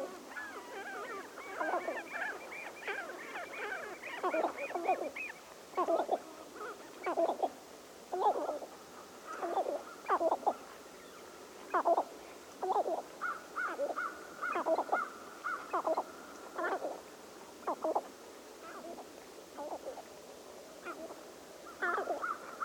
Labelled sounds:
Sharp-tailed Grouse (Tympanuchus phasianellus)
- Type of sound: call